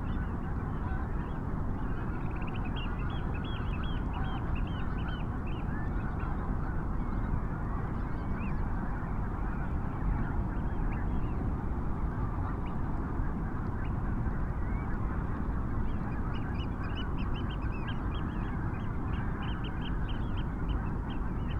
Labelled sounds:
Pink-footed Goose (Anser brachyrhynchus)